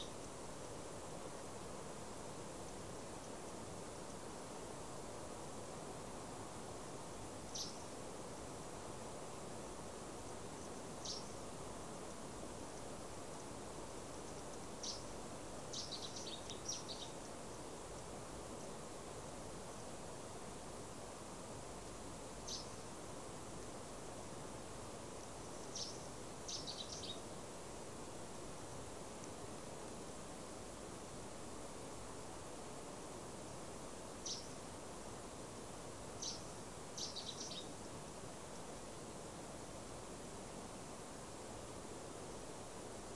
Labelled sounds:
Cetti's Warbler (Cettia cetti)
- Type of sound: song